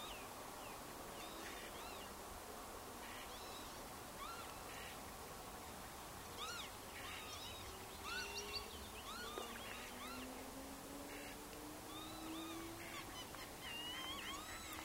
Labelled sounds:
Northern Lapwing (Vanellus vanellus)
- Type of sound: call